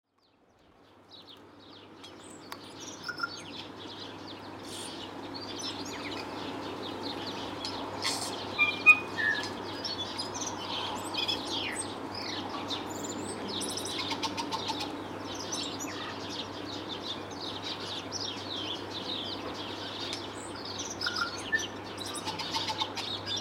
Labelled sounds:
Tui (Prosthemadera novaeseelandiae)
- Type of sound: song
- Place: Eastbourne, Lower Hutt, Wellington, New Zealand
- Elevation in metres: 20
- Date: 2019-08-29 10:00